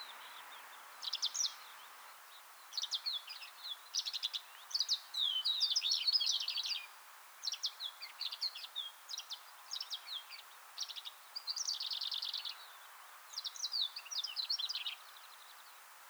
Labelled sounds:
Greater Short-toed Lark (Calandrella brachydactyla)